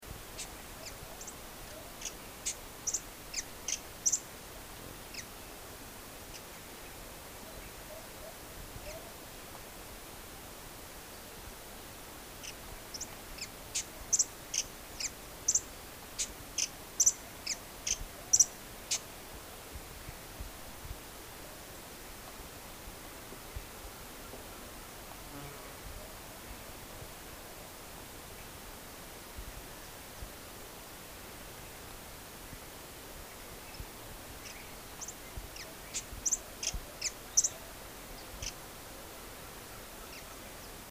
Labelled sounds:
Hyacinth Visorbearer (Augastes scutatus)
- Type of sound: song
- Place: Caraça Sanctuary Private Reserve, Catas Altas, Minas Gerais, Brazil
- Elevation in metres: 1300
- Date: 2015-08-08 09:00